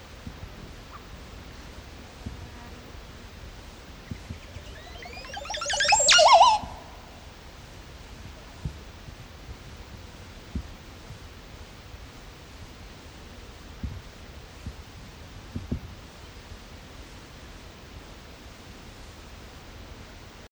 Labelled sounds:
Montezuma Oropendola (Psarocolius montezuma)
- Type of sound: song